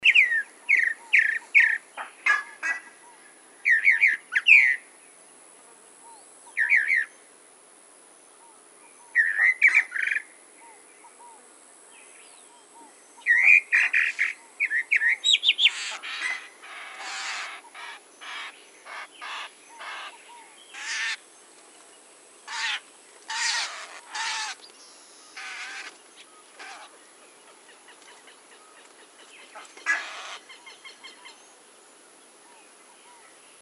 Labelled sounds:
Tropical Mockingbird (Mimus gilvus)
- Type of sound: call, song
- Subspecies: melanopterus
- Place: Reserva Patevaca, Finca Pastora, Arauca, Colombia
- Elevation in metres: 130
- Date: 2022-11-06 08:42
- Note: Singing bird joined by two others, after which one started giving the calls in second half of recording